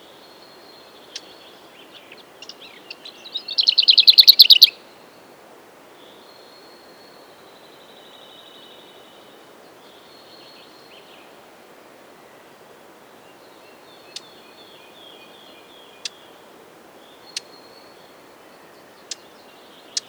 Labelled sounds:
Lesser Whitethroat (Curruca curruca)